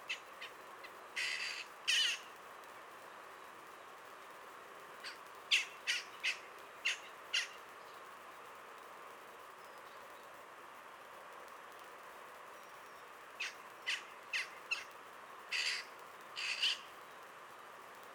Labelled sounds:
Western Jackdaw (Coloeus monedula)
- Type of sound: call